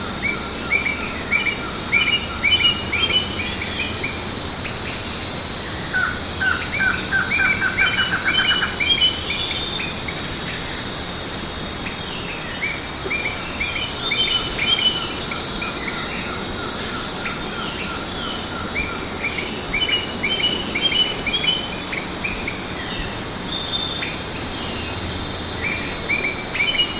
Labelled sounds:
Bright-rumped Attila (Attila spadiceus)
- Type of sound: song
- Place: Bosques de Bavaria, Villavicencio, Meta, Colombia
- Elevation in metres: 650
- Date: 2017-01-20 10:00
- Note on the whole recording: There is an unknown bird singing with a similar pattern as the Attila spadiceus but with higher speech